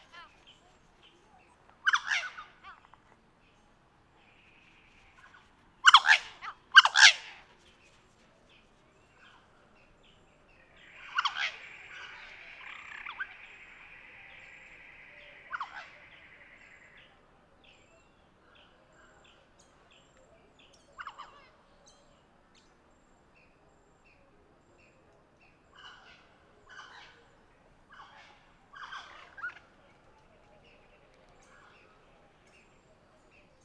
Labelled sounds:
White-necked Crow (Corvus leucognaphalus)
- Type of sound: call